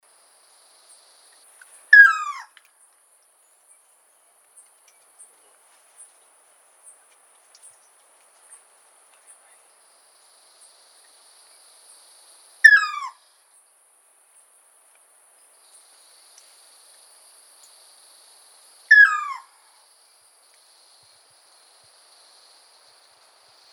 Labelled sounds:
Red-breasted Coua (Coua serriana)
- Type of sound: call
- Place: Masoala National Park, Madagascar
- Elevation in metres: 20
- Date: 2012-10-28